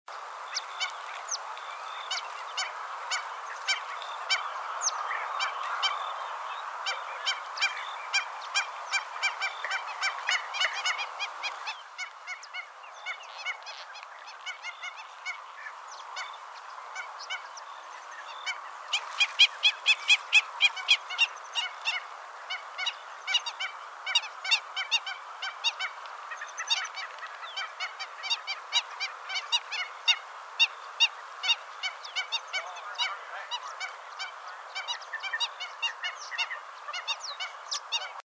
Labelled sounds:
White-backed Stilt (Himantopus melanurus)
- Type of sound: call
- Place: Laguna Alalay, Cochabamba, Bolivia
- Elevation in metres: 2600
- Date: 2009-09-22 16:30
- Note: Vocalizations from several individuals as we approached the lake edge